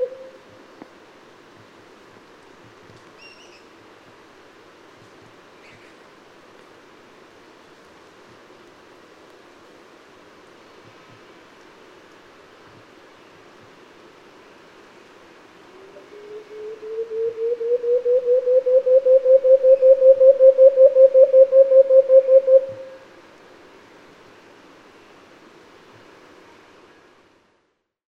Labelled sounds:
Chestnut-throated Huet-huet (Pteroptochos castaneus)
- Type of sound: song